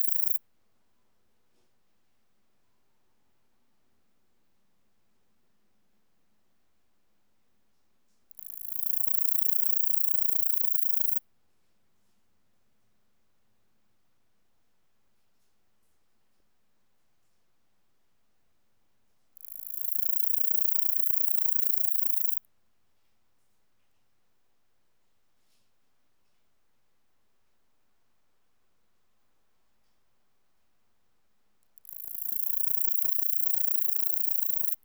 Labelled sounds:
Lesser Predatory Bush-cricket (Saga campbelli)
- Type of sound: calling song